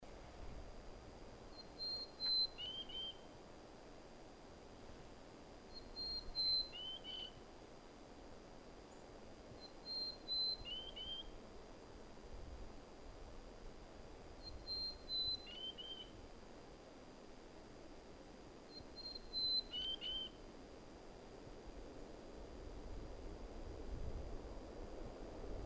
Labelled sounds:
Mountain Chickadee (Poecile gambeli)
- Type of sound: call, song
- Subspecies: atratus
- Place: Observatorio area, Sierra San Pedro Martir, Baja California, Mexico
- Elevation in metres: 2400
- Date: 2010-09-24 11:29